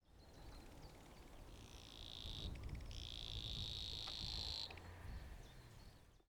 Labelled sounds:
Savi's Warbler (Locustella luscinioides)
- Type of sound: song
- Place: Gmina Osieczna (near Wojnowice), leszczyński, Wielkopolskie, Poland
- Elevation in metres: 70
- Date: 2021-04-17 14:08